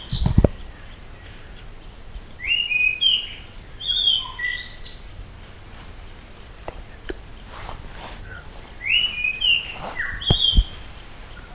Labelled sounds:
Abyssinian Ground Thrush (Geokichla piaggiae)
- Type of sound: song
- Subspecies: kilimensis
- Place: Castle Lodge Mount Kenya, Kenya
- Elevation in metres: 2100
- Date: 2023-04-03 11:30